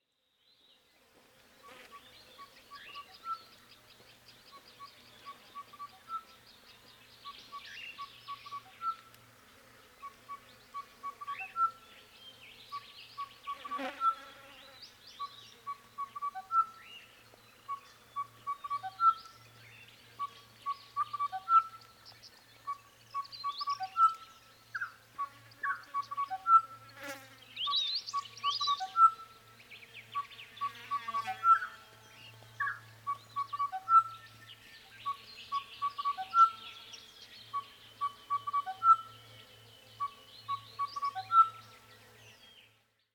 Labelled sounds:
Crested Bellbird (Oreoica gutturalis)
- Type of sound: song
- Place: Hillston, New South Wales, Australia
- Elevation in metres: 120
- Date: 2013-10-02 10:00